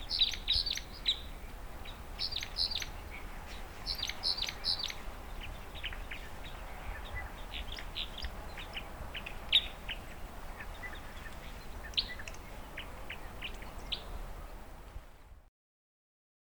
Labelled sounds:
Red Crossbill (Loxia curvirostra)
- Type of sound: song